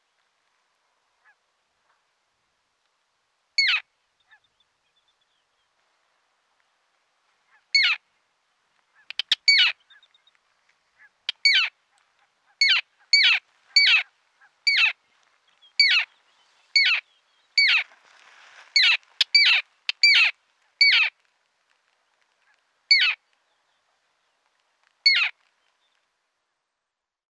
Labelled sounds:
Arctic Tern (Sterna paradisaea)
- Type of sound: call